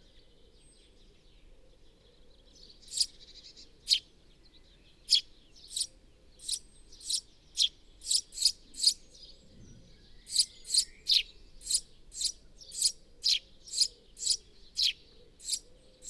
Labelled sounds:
Eurasian Tree Sparrow (Passer montanus)
- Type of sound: call